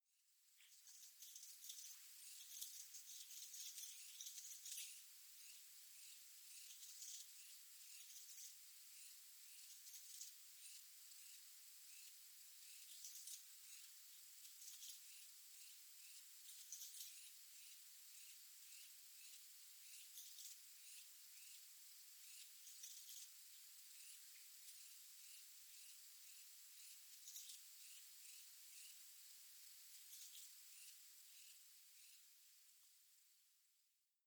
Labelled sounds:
Grey-backed Camaroptera (Camaroptera brevicaudata)
- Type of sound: call, song, courtship calls including bill snapping
- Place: Kiang West, Lower River, Gambia
- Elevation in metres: 30
- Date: 2018-10-22 14:05